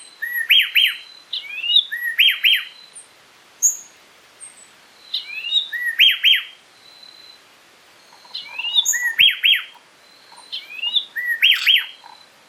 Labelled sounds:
Moustached Wren (Pheugopedius genibarbis)
- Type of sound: song
- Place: Cristianópolis, Fazenda Marco Polo - Goiás, Brazil
- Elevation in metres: 800
- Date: 2022-07-09 10:27